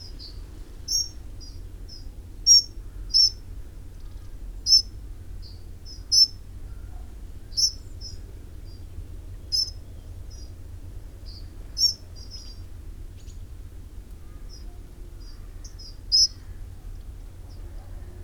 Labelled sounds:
Dunnock (Prunella modularis)
- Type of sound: call